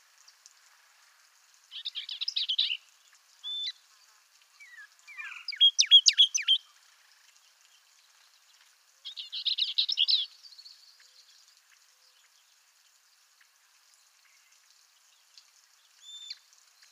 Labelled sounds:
Pyrrhuloxia (Cardinalis sinuatus)
- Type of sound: song